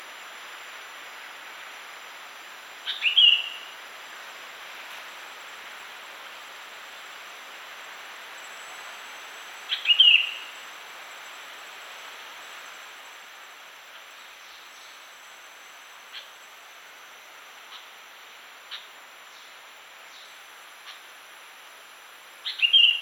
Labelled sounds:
Sooty-headed Bulbul (Pycnonotus aurigaster)
- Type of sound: song
- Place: Sabsadao Station, Thablan National Park, Thailand
- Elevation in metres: 280
- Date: 2015-06-28 09:30
- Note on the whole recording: Probably P. a. thais